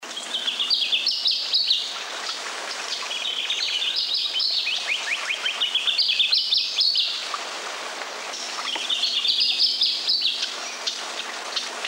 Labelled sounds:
Papuan Scrubwren (Aethomyias papuensis)
- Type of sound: song
- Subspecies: buergersi
- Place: 'Ambua Lodge', Southern Highlands, Papua New Guinea
- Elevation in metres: 2100
- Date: 1990-07-18 07:00